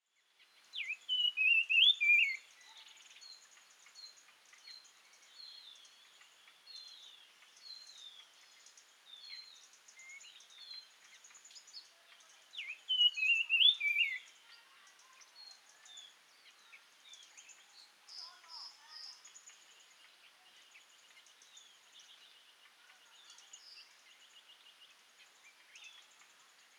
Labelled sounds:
Brown-cheeked Fulvetta (Alcippe poioicephala)
- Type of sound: call, song
- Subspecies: alearis
- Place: Phôngsali (track west of Phou Fa), Phongsali, Laos
- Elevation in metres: 1400
- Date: 2023-11-25 08:00
- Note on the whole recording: Also white-eyes sp., a flowerpecker and others in background